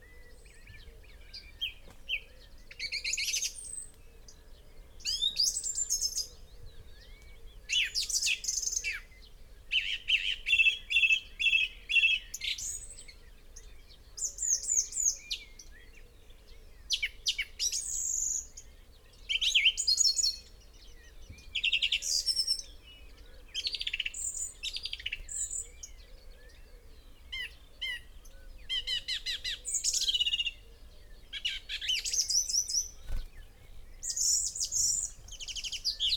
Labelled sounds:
Song Thrush (Turdus philomelos)
- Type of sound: song
- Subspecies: clarkei
- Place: Ryedale District, (near Helperthorpe), North Yorkshire, England, United Kingdom
- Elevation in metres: 80
- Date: 2019-06-05 05:33